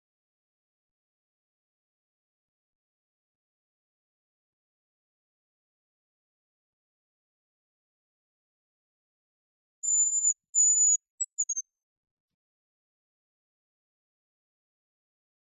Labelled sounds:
Hazel Grouse (Tetrastes bonasia)
- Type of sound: song